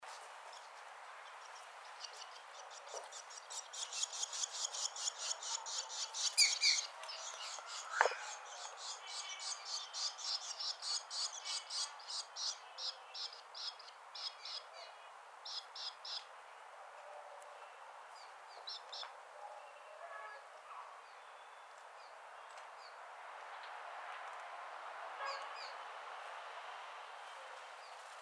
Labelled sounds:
Chestnut-collared Swallow (Petrochelidon rufocollaris)
- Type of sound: begging, alarm
- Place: Lambayeque, Lambayeque dept., Peru
- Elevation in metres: 20
- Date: 2010-06-16 16:35
- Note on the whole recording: Adults visiting nesting colony, bringing food to nearly-fledged young. This was within town, so there is traffic noise. Nests were on underside of derelict building roof